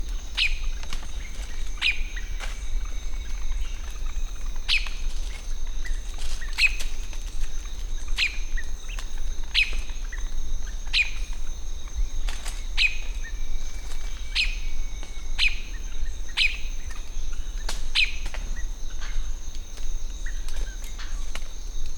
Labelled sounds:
White-shouldered Fire-eye (Pyriglena leucoptera)
- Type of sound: alarm call, call, song
- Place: Macarani, Bahia, Brazil
- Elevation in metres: 320
- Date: 2016-09-26 17:30